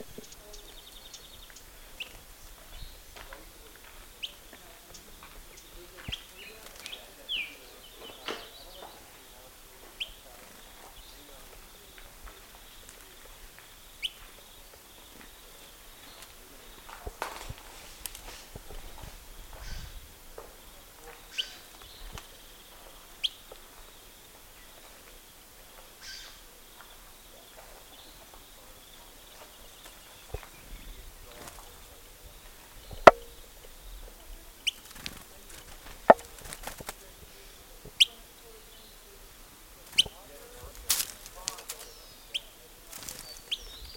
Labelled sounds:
Pine Flycatcher (Empidonax affinis)
- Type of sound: call
- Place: Aliso Spring, Pima County, Arizona, United States
- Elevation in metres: 1800
- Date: 2016-06-17 06:00